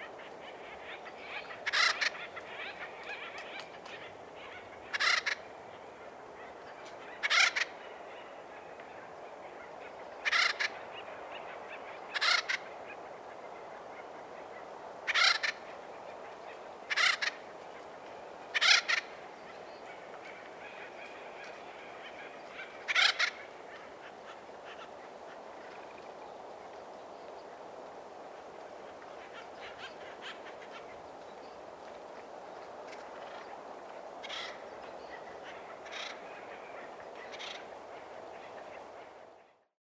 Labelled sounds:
Acorn Woodpecker (Melanerpes formicivorus)
- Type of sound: call